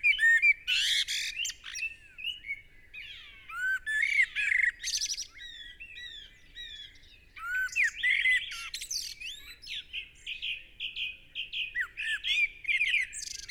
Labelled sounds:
Common Blackbird (Turdus merula)
- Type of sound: song